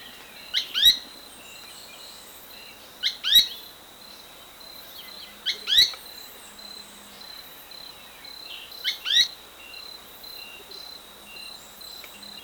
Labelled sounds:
Azara's Spinetail (Synallaxis azarae)
- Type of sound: song